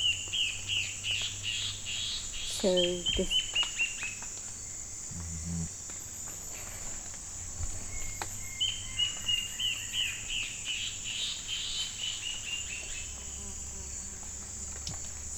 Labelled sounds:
Peruvian Warbling Antbird (Hypocnemis peruviana)
- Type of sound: song